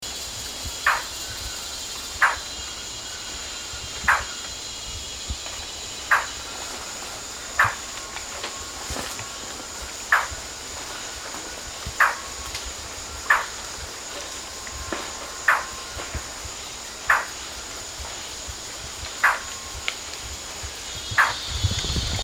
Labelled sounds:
Black-bellied Gnateater (Conopophaga melanogaster)
- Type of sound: call
- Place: Machadinho D'Oeste, Rondônia, Brazil
- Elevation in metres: 110
- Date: 2018-07-24 07:00